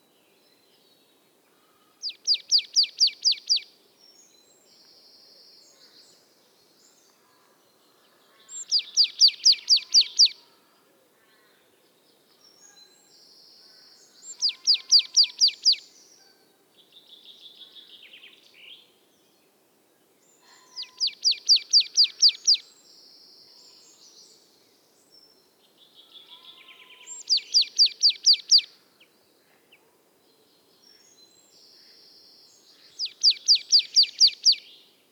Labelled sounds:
Marsh Tit (Poecile palustris)
- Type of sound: song